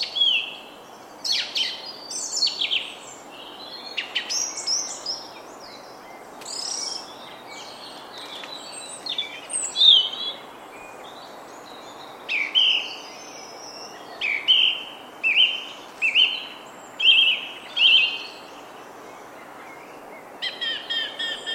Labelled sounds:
Song Thrush (Turdus philomelos)
- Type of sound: song